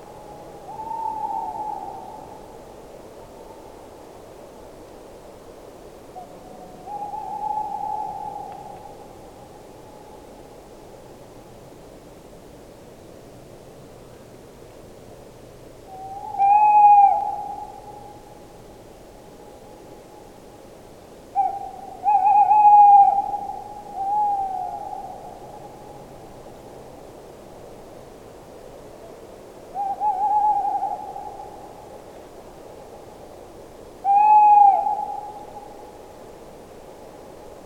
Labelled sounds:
Tawny Owl (Strix aluco)